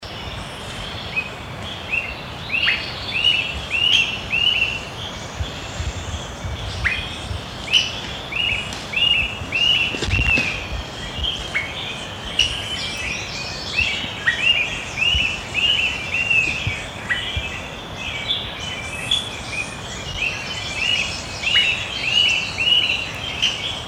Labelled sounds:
Bright-rumped Attila (Attila spadiceus)
- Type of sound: song
- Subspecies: parambae
- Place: Pichincha: ridge between Río Mindo and Río Nambillo, 3 km SE Mindo, Ecuador
- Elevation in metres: 1500
- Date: 1995-01-15 06:45